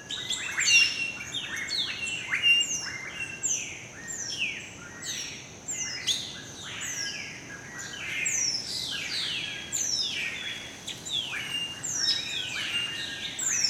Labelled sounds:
Melodious Blackbird (Dives dives)
- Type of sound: call